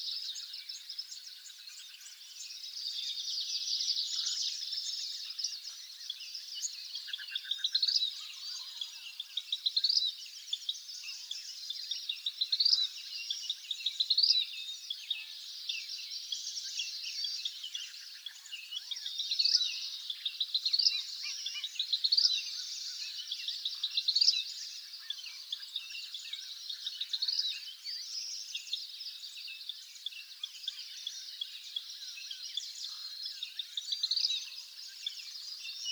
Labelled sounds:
Vermilion Flycatcher (Pyrocephalus obscurus)
- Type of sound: dawn song